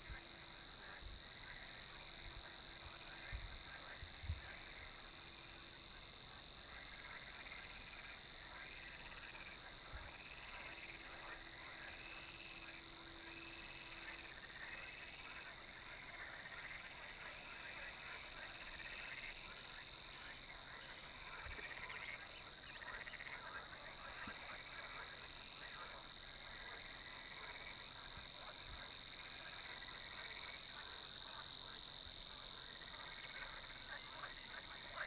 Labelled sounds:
Baillon's Crake (Zapornia pusilla)
- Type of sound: song